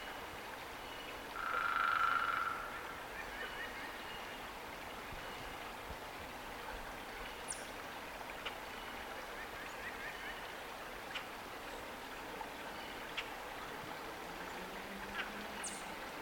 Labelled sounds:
Hairy Woodpecker (Leuconotopicus villosus)
- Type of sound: drumming
- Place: Brinton Brook Sanctuary, Croton, New York, United States
- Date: 2016-04-16 18:00